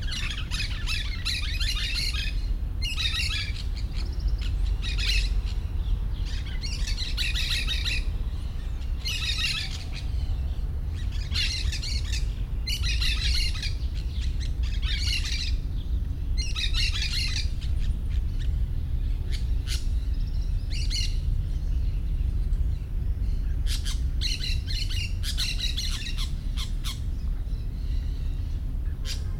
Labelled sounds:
Orange-chinned Parakeet (Brotogeris jugularis)
- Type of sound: song